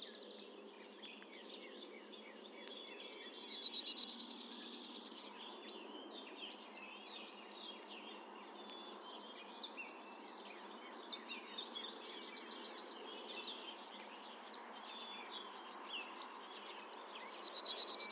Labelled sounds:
Prairie Warbler (Setophaga discolor)
- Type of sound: song